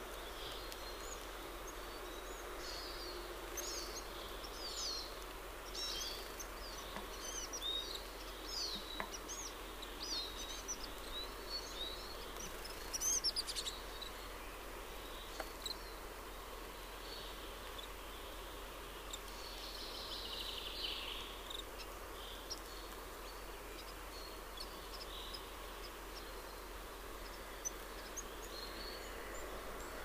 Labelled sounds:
European Crested Tit (Lophophanes cristatus)